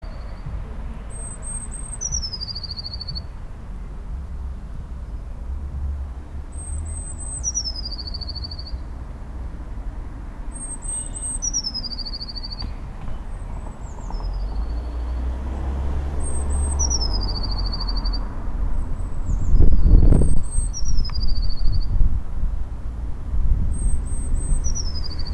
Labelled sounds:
Eurasian Blue Tit (Cyanistes caeruleus)
- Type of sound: song
- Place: Rennes, Ille-et-Vilaine, Brittany, France
- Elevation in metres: 50
- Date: 2013-03-19 18:35